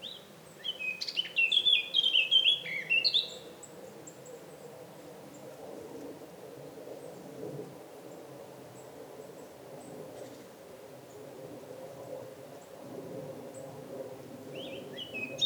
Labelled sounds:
Eurasian Blackcap (Sylvia atricapilla)